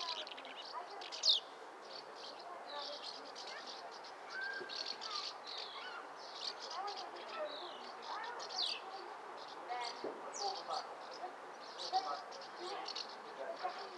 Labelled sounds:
Common House Martin (Delichon urbicum)
- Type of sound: flight call